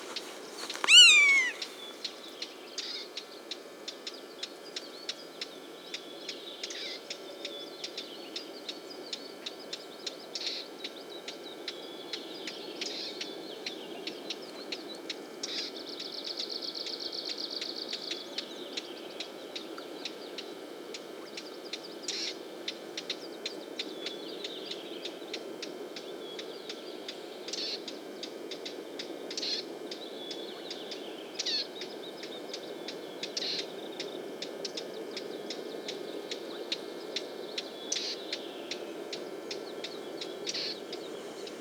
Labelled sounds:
Siberian Jay (Perisoreus infaustus)
- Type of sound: call
- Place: Slyudyansky District, Irkutskaya oblast, Russian Federation
- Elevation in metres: 500
- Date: 2019-06-27 05:00